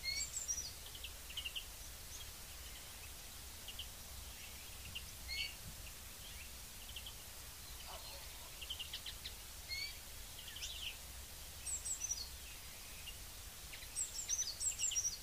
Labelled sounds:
Common Linnet (Linaria cannabina)